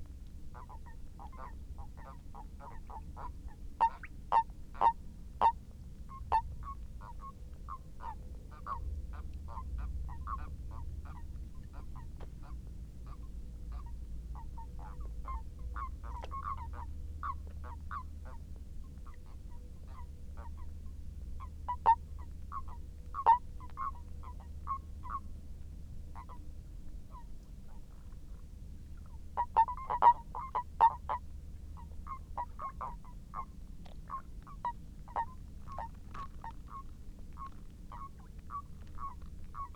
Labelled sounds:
Common Toad (Bufo bufo)
- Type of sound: advertisement call